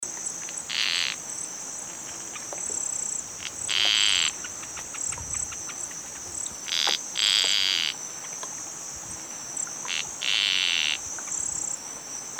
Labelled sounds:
White-bellied Spinetail (Mazaria propinqua)
- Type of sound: call
- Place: Ilha do Palhal, Rio Branco, Parque Nacional do Viruá, Caracaraí, Roraima, Brazil
- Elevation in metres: 50
- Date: 2010-12-07 09:00